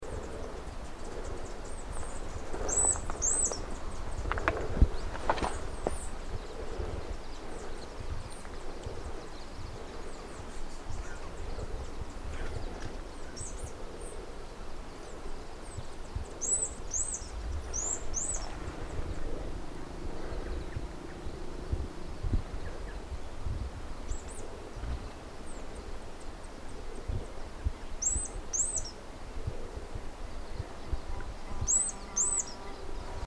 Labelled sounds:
Tawny-rumped Tyrannulet (Phyllomyias uropygialis)
- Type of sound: song
- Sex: female, male
- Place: Reserva Yanacocha, Volcan Pichincha, Pichincha, Ecuador
- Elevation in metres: 3500
- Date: 2014-07-02 09:00